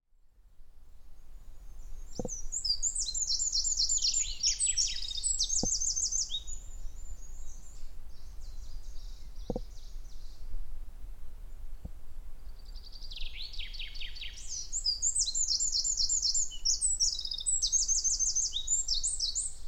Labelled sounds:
Eurasian Wren (Troglodytes troglodytes)
- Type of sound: song
- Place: Borjomi-Kharagauli NP - HQ area, Georgia
- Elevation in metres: 850
- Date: 2022-05-04 07:30
- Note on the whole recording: Same bird as featured singing/calling in XC734562, XC734563 and XC734563, in from dense vegetation in shallow gully. Singing to playback of call. Seen. Also Goldcrest, Common Chaffinch